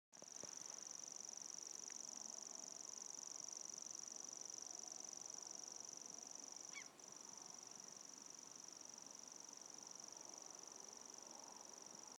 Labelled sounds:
Common Grasshopper Warbler (Locustella naevia)
- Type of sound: song
- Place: Uddevalla, Västra Götalands län, Sweden
- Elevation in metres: 0
- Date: 2016-05-09 21:53
- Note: Recorded by Peter Backman using the ChirpOMatic (Kvitteromat) iPhone app